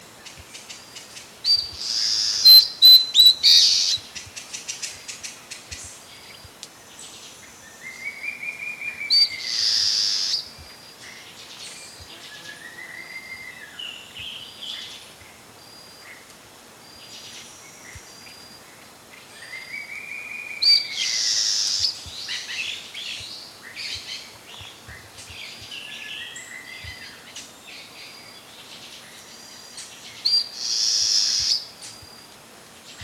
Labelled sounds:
Ochre-rumped Antbird (Drymophila ochropyga)